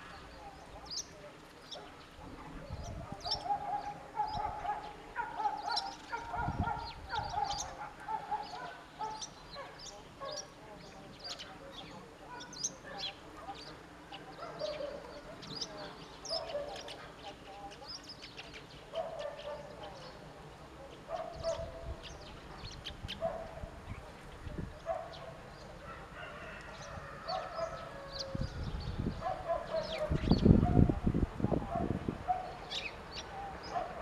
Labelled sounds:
Eurasian Tree Sparrow (Passer montanus)